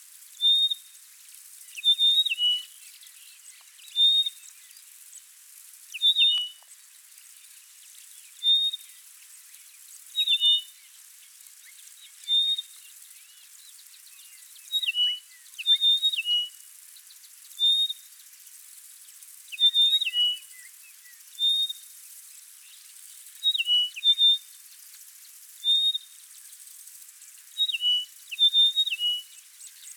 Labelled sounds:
Rosy-patched Bushshrike (Telophorus cruentus)